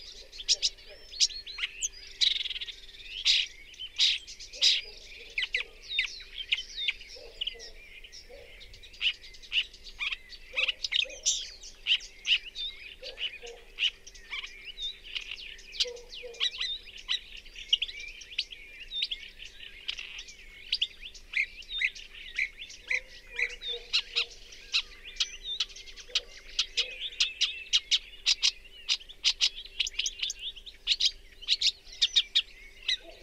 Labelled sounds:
Marsh Warbler (Acrocephalus palustris)
- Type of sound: song